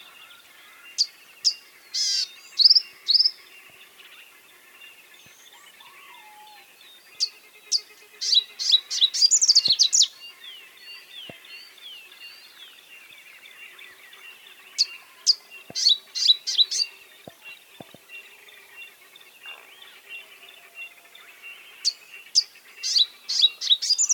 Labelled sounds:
White-bellied Sunbird (Cinnyris talatala)
- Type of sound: song
- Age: adult
- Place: City of Matlosana (near Klerksdorp), Southern DC, North West, South Africa
- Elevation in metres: 1400
- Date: 2020-11-25 05:00
- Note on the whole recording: Bird calling from thick bush on side of koppe